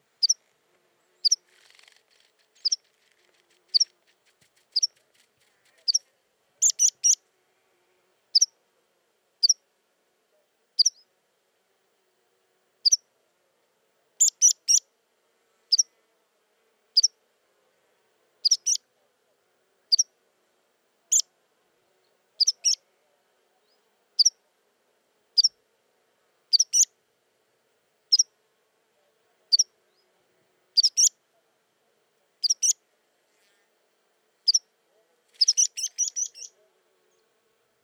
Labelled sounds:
Meadow Pipit (Anthus pratensis)
- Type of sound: alarm call, call
- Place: Hornisgrinde, Ortenaukreis, Baden-Württemberg, Germany
- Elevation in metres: 1200
- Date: 2018-07-18 09:47